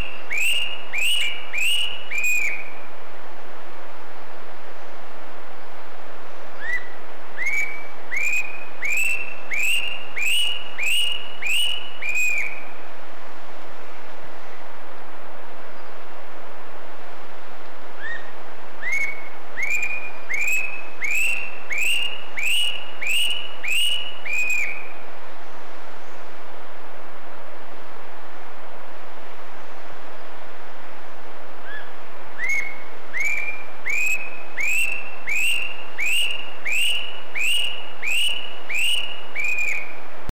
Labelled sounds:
Grey-hooded Attila (Attila rufus)
- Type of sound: song